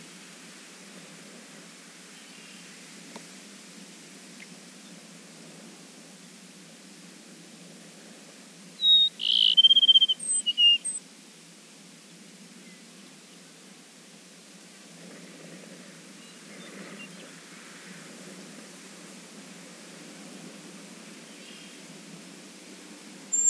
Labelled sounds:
Cassin's Sparrow (Peucaea cassinii)
- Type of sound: song